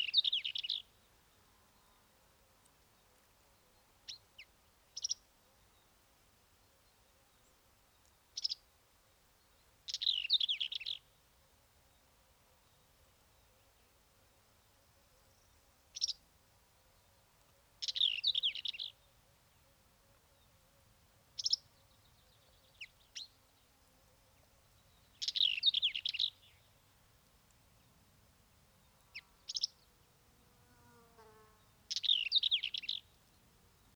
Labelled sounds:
Western Black-eared Wheatear (Oenanthe hispanica)